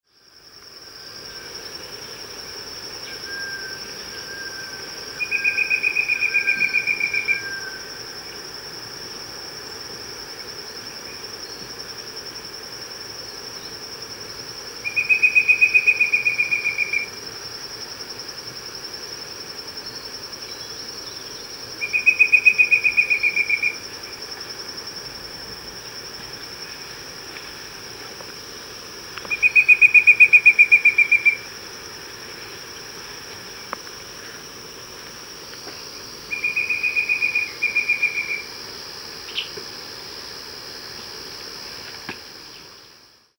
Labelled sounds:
Western Fire-eye (Pyriglena maura)
- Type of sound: song
- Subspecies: pacifica
- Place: Pichincha: Maquipucuna at 1350 m, Ecuador
- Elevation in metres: 1300
- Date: 1995-08-16 14:10